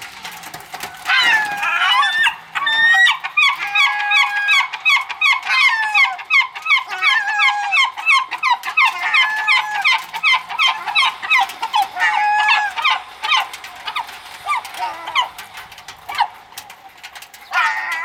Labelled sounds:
Vega Gull (Larus vegae)
- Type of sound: song